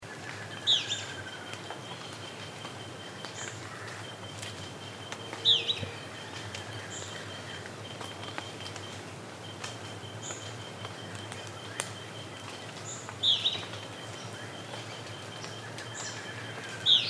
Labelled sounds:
Euler's Flycatcher (Lathrotriccus euleri)
- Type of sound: song
- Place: Reserva Ecológica de Guapi Açu (REGUA), RJ, Brazil
- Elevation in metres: 30
- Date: 2014-08-06 07:05
- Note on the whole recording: Natural song from bird along Sao Jose Trail north of main wetlands